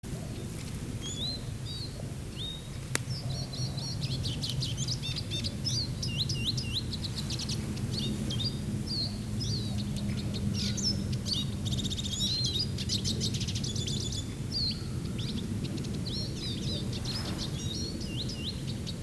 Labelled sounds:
Eurasian Siskin (Spinus spinus)
- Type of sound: call, song, courtship calls
- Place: Morkinskiy rayon, Mari El Republic, Russian Federation
- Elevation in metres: 80
- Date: 2015-04-04 08:30